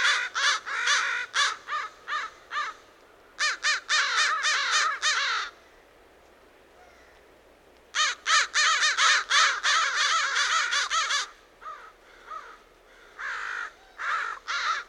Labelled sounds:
American Crow (Corvus brachyrhynchos)
- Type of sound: call